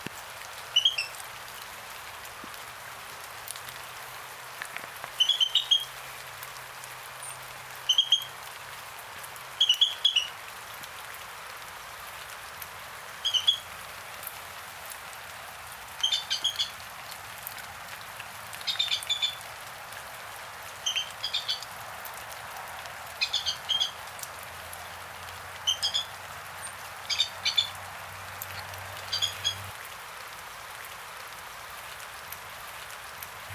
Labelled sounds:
Virginia Rail (Rallus limicola)
- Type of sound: call